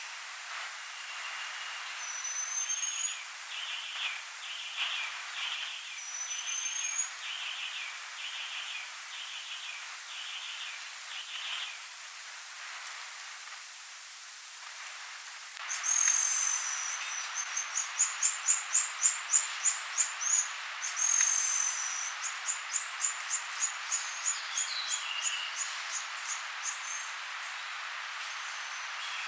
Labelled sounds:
Black-streaked Puffbird (Malacoptila fulvogularis)